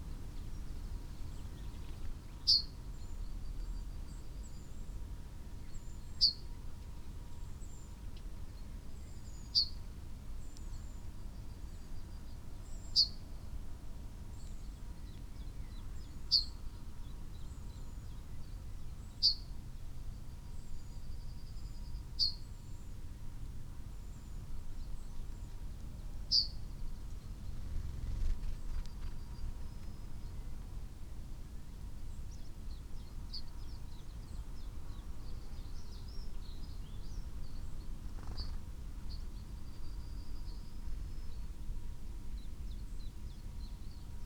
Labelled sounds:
Yellowhammer (Emberiza citrinella)
- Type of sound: call